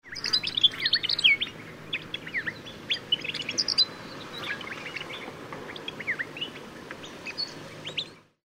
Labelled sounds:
Arabian Golden-winged Grosbeak (Rhynchostruthus percivali)
- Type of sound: call, song
- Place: Ayn Hamran, Dhofar, Oman
- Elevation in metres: 90
- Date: 2014-01-07 09:56
- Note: Bird foraging in the morning sun in top of tree bearing small green fruit, in between singing Recording Equipment: Telinga Pro 7 Stereo Dat Mic, Sounddevices 702